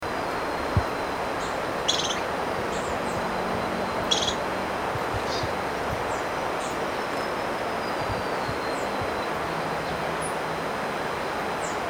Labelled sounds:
Mottle-cheeked Tyrannulet (Phylloscartes ventralis)
- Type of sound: call
- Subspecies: ventralis
- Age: adult
- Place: Santo Antônio do Pinhal, São Paulo, Brazil
- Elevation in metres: 1100
- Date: 2020-05-14 07:00